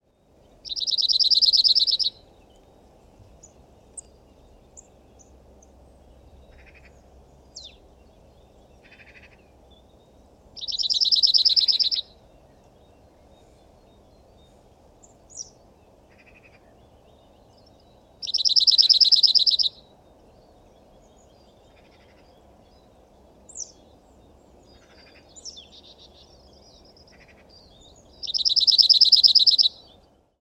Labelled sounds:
Cirl Bunting (Emberiza cirlus)
- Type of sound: song
- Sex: male
- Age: adult
- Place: Arrondissement de Gap (near Chorges), Hautes-Alpes, Provence-Alpes-Côte d'Azur, France
- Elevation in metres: 1000
- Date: 2024-03-16 09:12